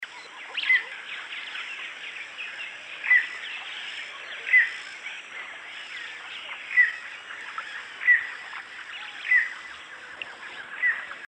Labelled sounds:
Scarlet-throated Tanager (Compsothraupis loricata)
- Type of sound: call
- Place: Barreira do Campo, Rio Araguaia, Santana do Araguaia, Pará, Brazil
- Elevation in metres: 160
- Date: 2004-04-28 6:59
- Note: DCB 470-13y